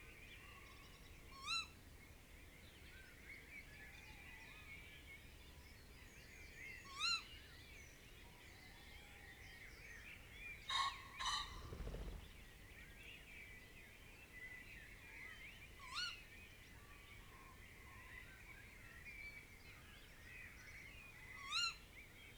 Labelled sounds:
Little Owl (Athene noctua)